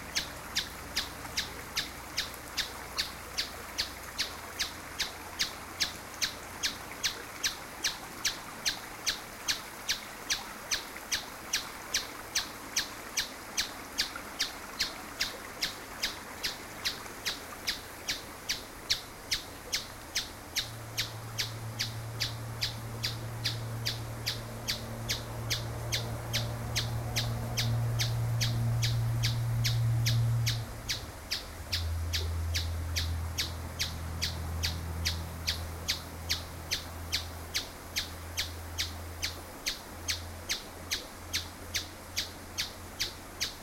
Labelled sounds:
Rock Tapaculo (Scytalopus petrophilus)
- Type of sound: song